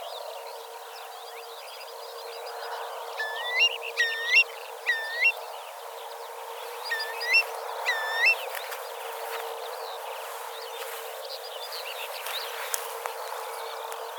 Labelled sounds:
Eurasian Curlew (Numenius arquata)
- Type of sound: call